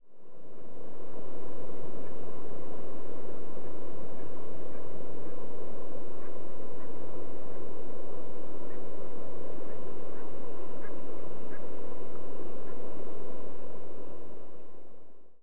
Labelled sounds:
Long-tailed Duck (Clangula hyemalis)
- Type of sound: nocturnal flight call
- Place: Landsort, Nynäshamn Municipality, Stockholms län, Sweden
- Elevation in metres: 10
- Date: 2023-05-08 03:00